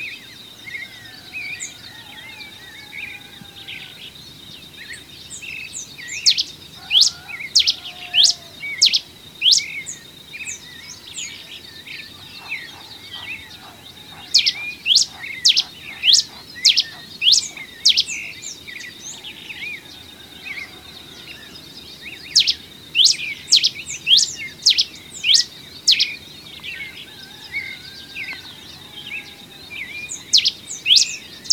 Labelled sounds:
Red Pileated Finch (Coryphospingus cucullatus)
- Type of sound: song